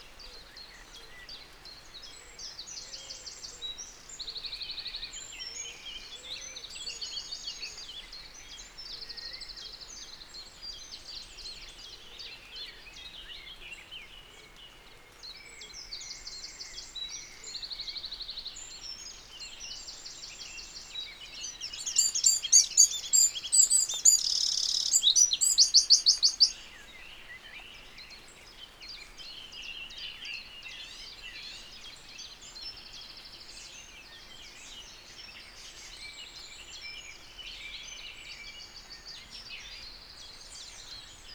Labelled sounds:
Eurasian Wren (Troglodytes troglodytes)